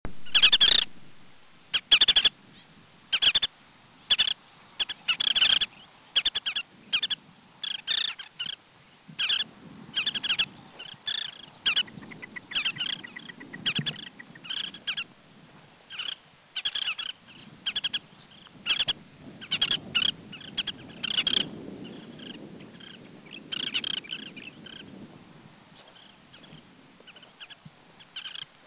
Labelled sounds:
Oriental Pratincole (Glareola maldivarum)
- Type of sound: call
- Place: Naval, Biliran, Eastern Visayas, Philippines
- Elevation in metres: 160
- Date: 2013-06-15 08:00